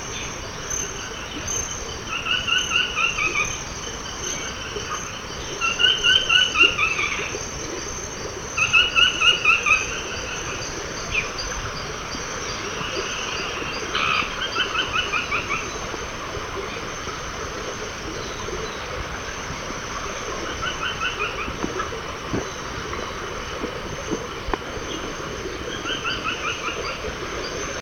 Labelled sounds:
Buff-throated Foliage-gleaner (Automolus ochrolaemus)
- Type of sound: song